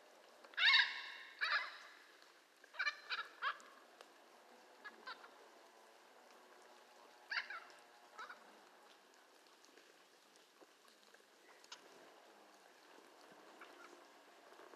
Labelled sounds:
Thick-billed Parrot (Rhynchopsitta pachyrhyncha)
- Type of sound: call